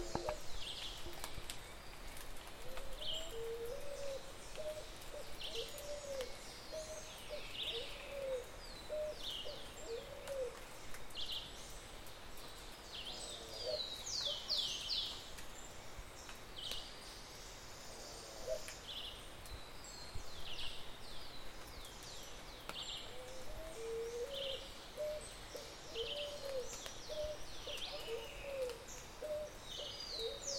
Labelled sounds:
Picazuro Pigeon (Patagioenas picazuro)
- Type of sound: song
- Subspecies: picazuro
- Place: Santa Clara, Bocaina de Minas, Minas Gerais, Brazil
- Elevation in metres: 1300
- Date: 2015-11-08 07:00